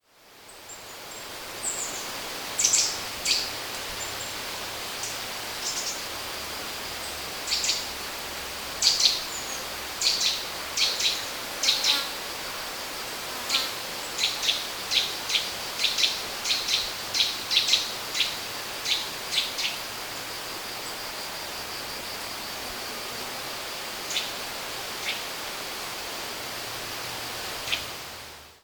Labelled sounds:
Eurasian Nuthatch (Sitta europaea)
- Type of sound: call
- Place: Sant'Egidio alla Vibrata, TE, Italy
- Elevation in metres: 240
- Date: 2016-08-09 10:30